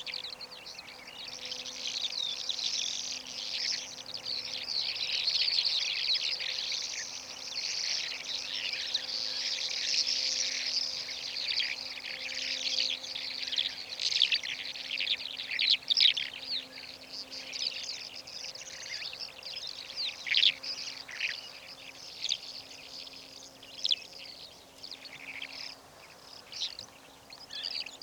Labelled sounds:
Calandra Lark (Melanocorypha calandra)